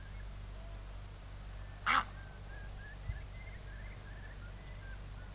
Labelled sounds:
Little Egret (Egretta garzetta)
- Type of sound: nocturnal flight call
- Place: Derrynafinnia, County Cork, Ireland
- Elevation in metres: 0
- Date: 2021-06-30 00:00